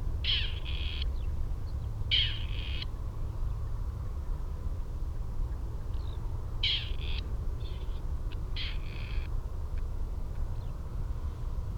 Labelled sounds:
Grey Partridge (Perdix perdix)
- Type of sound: call